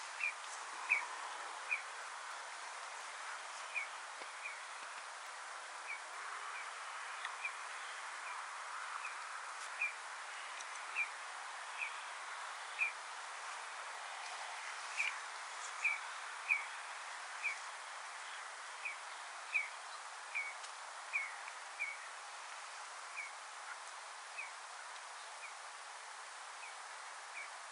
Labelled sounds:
Eurasian Dotterel (Charadrius morinellus)
- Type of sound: flight call
- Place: Hochfläche östlich Hochdorf an der Enz bei Ludwigsburg, Baden-Württemberg, Germany
- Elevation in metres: 340
- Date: 2014-08-22 08:30